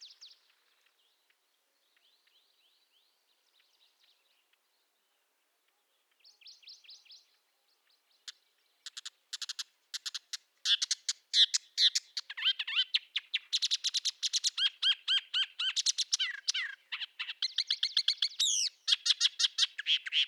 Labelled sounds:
Thick-billed Warbler (Arundinax aedon)
- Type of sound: song